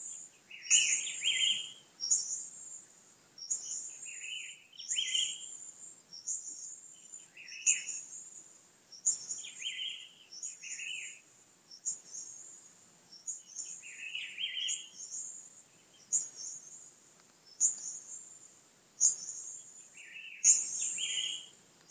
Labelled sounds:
Variegated Laughingthrush (Trochalopteron variegatum)
- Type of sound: song
- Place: Ayubia National Park, Rawalpindi District, Khyber Pakhtunkhwa, Pakistan
- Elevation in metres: 2700
- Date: 2013-07-25 09:30
- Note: a small flock